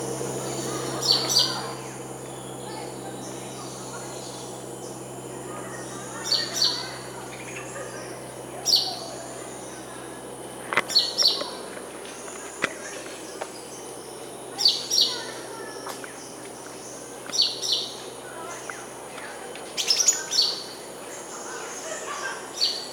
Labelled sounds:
Blue-winged Leafbird (Chloropsis moluccensis)
- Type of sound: song
- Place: Bukit Timah Nature Reserve, Singapore
- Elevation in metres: 100
- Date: 2020-11-11 08:44
- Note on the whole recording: All calls from a male Blue-winged Leafbird. Yes, the call that sounds identical to a Sunbird, Greater Racket-tailed Drongo, and Bulbul, all from the Blue-winged Leafbird. First time observing mimicry from this species. The bird was calling/feeding as it fed in a flowering tree